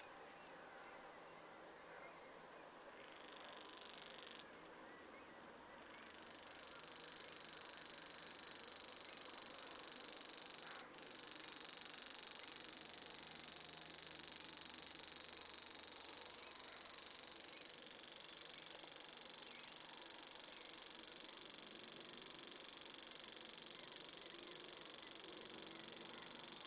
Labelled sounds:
Common Grasshopper Warbler (Locustella naevia)